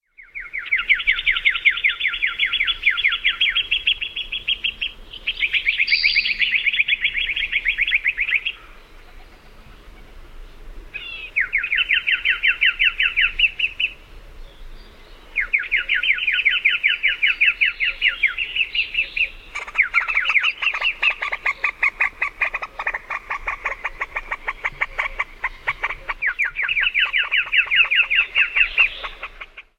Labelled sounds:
Eastern Rock Nuthatch (Sitta tephronota)
- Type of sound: song
- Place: Nemrut Dagi, Turkey
- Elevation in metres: 950
- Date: 2007-05-29 07:00